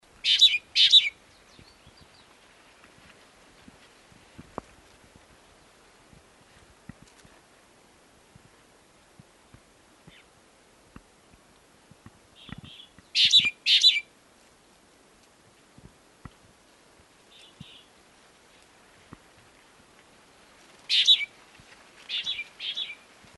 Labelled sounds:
Small Ground Finch (Geospiza fuliginosa)
- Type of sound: song
- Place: Asilo de la Paz, Floreana, Galapagos, Ecuador
- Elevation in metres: 300
- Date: 2008-07-28 09:15